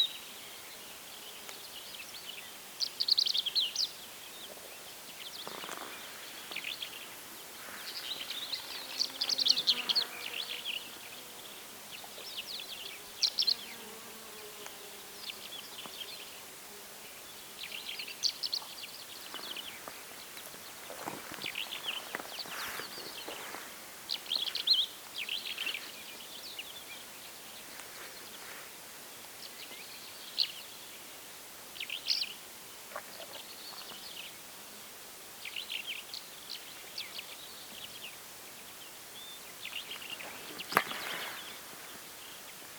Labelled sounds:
Pied Wheatear (Oenanthe pleschanka)
- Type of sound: call